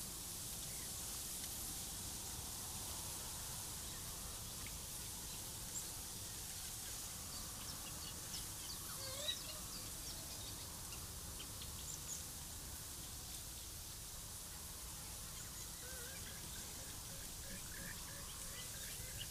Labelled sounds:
African Reed Warbler (Acrocephalus baeticatus)